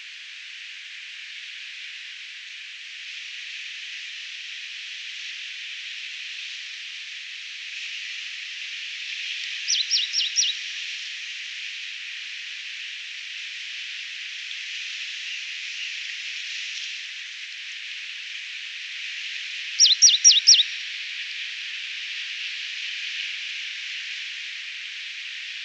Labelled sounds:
Dusky Warbler (Phylloscopus fuscatus)
- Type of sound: song